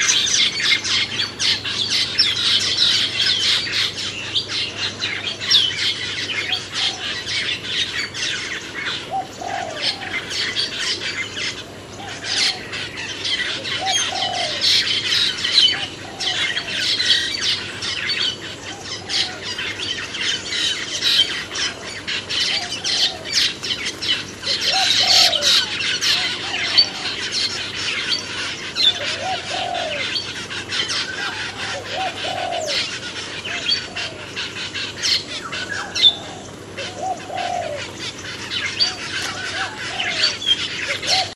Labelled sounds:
Asian Glossy Starling (Aplonis panayensis)
- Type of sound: call